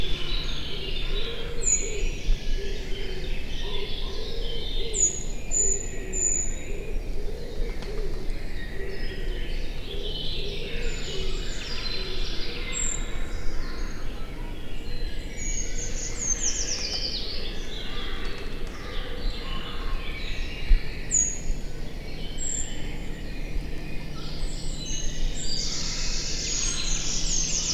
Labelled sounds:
Eurasian Treecreeper (Certhia familiaris)
- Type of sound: call, song
- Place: Northaw, Herts, United Kingdom
- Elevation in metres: 120
- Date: 2023-05-28 05:50